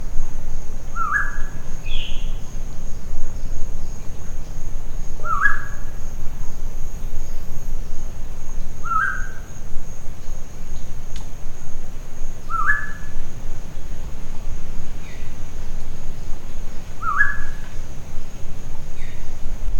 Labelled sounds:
New Guinea Friarbird (Philemon novaeguineae)
- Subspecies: tagulanus